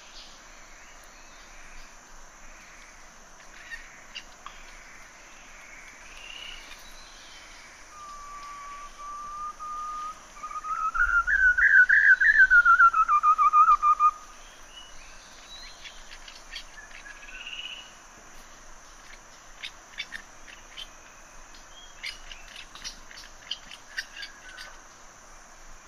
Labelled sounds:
Blue-shouldered Robin-Chat (Cossypha cyanocampter)
- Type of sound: song
- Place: Semuliki National Park, Bundibugyo, Western Region, Uganda
- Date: 2022-06-21 15:00
- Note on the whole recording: Mimicry